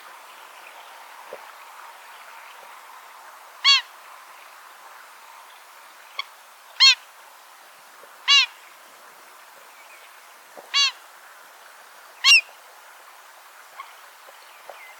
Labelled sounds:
Black-winged Stilt (Himantopus himantopus)
- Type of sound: alarm call